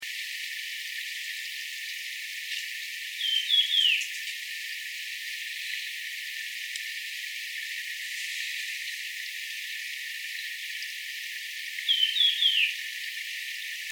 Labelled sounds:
Grey-headed Parrotbill (Psittiparus gularis)
- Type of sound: song
- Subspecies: fokiensis
- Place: Longtangshan, Lin'an, Hangzhou Shi, Zhejiang Sheng, China
- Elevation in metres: 900
- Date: 2011-03-02 09:00